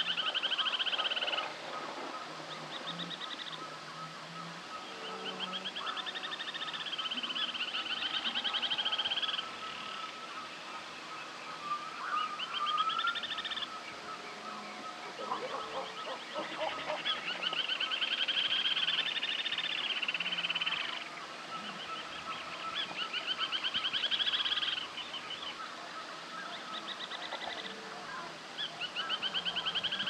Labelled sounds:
Cinereous-breasted Spinetail (Synallaxis hypospodia)